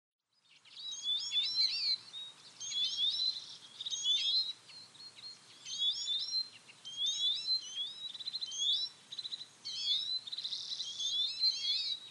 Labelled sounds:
Eurasian Siskin (Spinus spinus)
- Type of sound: alarm call
- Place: Östervåla area, Uppland, Sweden
- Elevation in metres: 60
- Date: 2013-03-23 10:10
- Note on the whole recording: After playing Pygmy Owl song